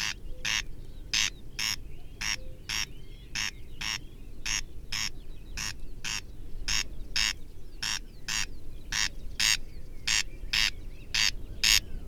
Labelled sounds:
Corn Crake (Crex crex)
- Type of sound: song